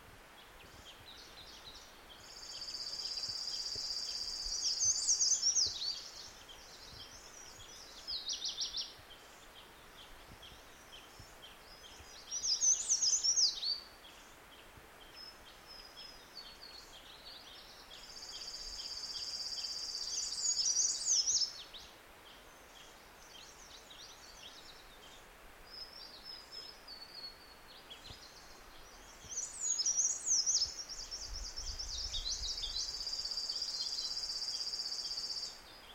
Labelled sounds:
Emei Leaf Warbler (Phylloscopus emeiensis)
- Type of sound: song
- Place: Longcangou, Ya'an, Sichuan Approx., China
- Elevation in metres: 1800
- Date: 2015-05-24 11:30